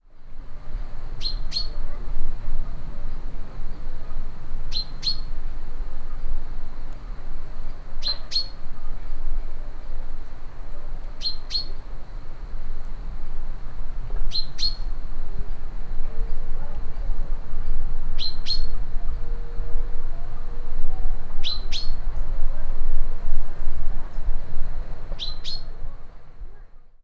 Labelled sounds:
Common Chaffinch (Fringilla coelebs)
- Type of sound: call
- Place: Coudols, France
- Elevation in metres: 500
- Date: 2012-08-09